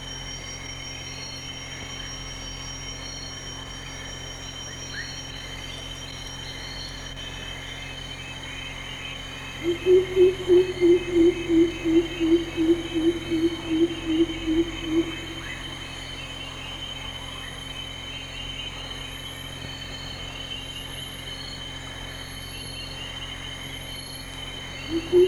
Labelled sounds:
Greater Coucal (Centropus sinensis)
- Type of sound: song